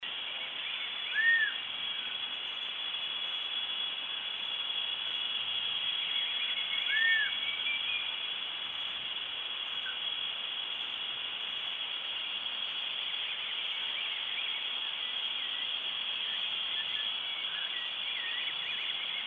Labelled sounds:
Swainson's Flycatcher (Myiarchus swainsoni)
- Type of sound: call
- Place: Serra do Mar State Park. Santa Virgínia, Brazil
- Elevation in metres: 900
- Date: 1998-12-29 08:58